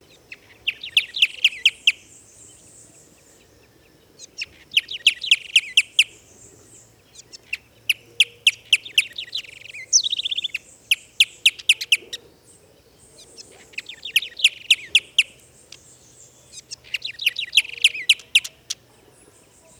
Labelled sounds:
Band-tailed Hornero (Furnarius figulus)
- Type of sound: song
- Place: Rio João Mendes, Niterói, Rio de Janeiro, Brazil
- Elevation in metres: 0
- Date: 2021-05-02 09:00